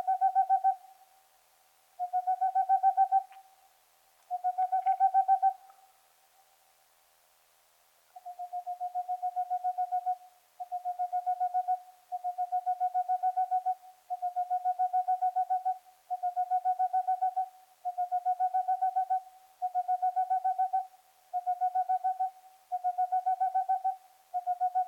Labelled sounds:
Boreal Owl (Aegolius funereus)
- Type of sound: song